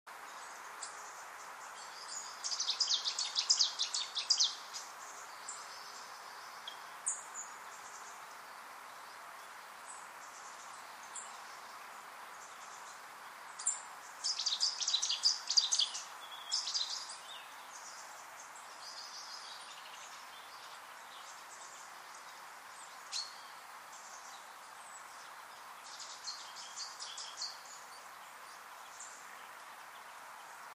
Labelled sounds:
Cetti's Warbler (Cettia cetti)
- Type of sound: call, song
- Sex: male
- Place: parque del alamillo, sevilla, andalucía, Spain
- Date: 2015-11-10
- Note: En este parque se ha utilizado principalmente vegetación autóptona, incluídos muchos macizos de matorral que son poco frecuentes en otros parques. Además se ha aprovechado el curso del río Guadalquivir para hacer dos lagunas. Por estos motivos y por su influencia fluvial el lugar cuenta con una gran diversidad faunística